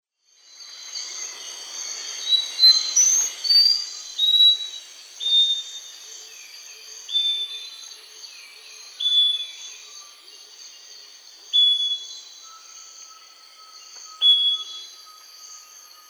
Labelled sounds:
Southern Nightingale-Wren (Microcerculus marginatus)
- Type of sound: song
- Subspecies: marginatus
- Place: Sucumbíos: 'La Selva Jungle Lodge', n bank Río Napo, Ecuador
- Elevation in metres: 220